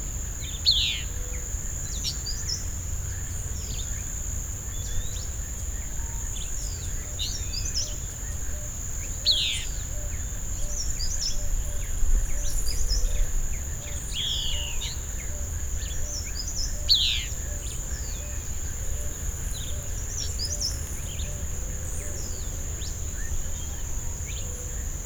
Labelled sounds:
Lesser Elaenia (Elaenia chiriquensis)
- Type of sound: song